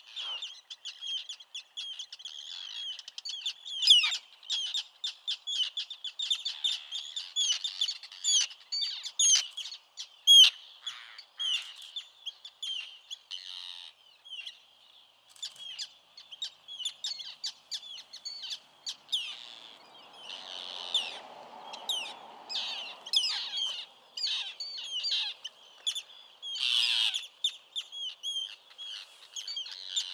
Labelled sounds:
Arctic Tern (Sterna paradisaea)